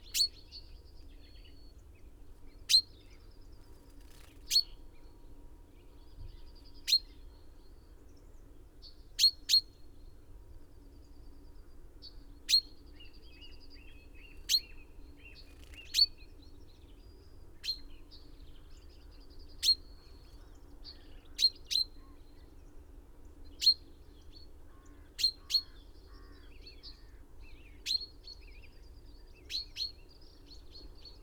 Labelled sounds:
Common Chaffinch (Fringilla coelebs)
- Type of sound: call
- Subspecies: coelebs
- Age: adult
- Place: Ryedale District, (near Helperthorpe), North Yorkshire, England, United Kingdom
- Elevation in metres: 80
- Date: 2020-03-02 06:34